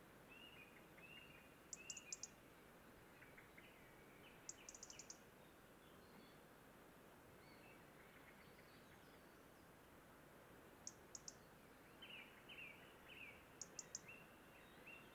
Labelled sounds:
European Robin (Erithacus rubecula)
- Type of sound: call